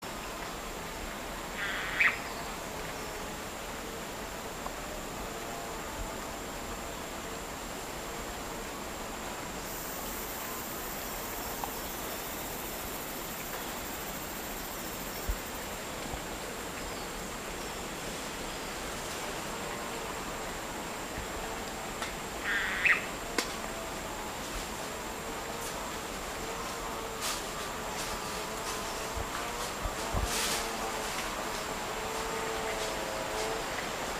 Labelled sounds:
White-crowned Manakin (Pseudopipra pipra)
- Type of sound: call
- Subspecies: coracina
- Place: Pitalito-Mocoa road, km 51 trail, Santa Rosa, Cauca, Colombia
- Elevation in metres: 1200
- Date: 2016-01-19 11:00